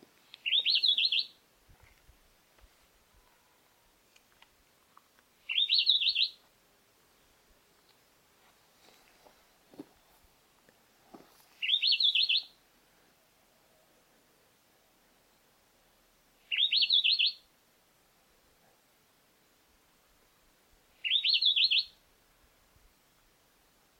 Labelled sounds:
Mishmi Wren-Babbler (Spelaeornis badeigularis)
- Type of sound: song
- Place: Mayodia Pass, Arunachal Pradesh, India
- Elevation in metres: 2400
- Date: 2015-11-23 09:00